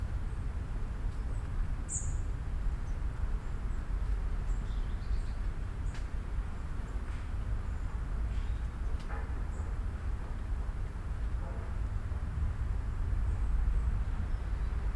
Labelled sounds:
Song Thrush (Turdus philomelos)
- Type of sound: call
- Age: juvenile
- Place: Oldenburg (Oldb), Germany
- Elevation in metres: 0
- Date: 2016-07-22
- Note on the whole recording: A single juvenile sitting on the ground at a small construction site next to some trees and bushes. It was waiting for his parents to return with food. It made these calls all the time, they seem to be some kind of contact or begging call. At least one parent was around and fed it from time to time